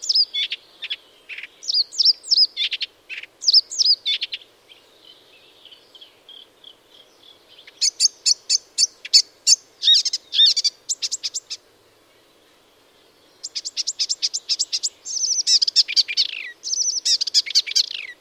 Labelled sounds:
Icterine Warbler (Hippolais icterina)
- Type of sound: song